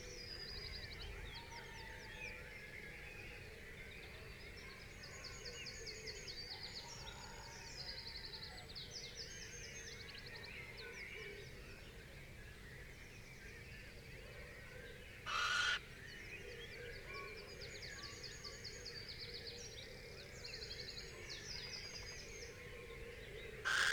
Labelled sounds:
Little Owl (Athene noctua)
- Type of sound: call